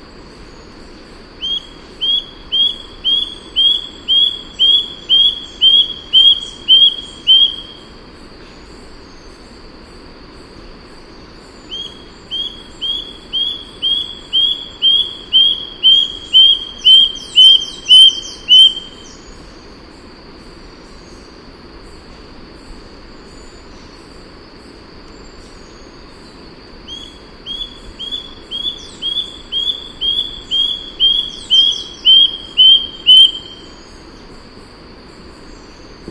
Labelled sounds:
Moluccan Cuckoo (Cacomantis aeruginosus)
- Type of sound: song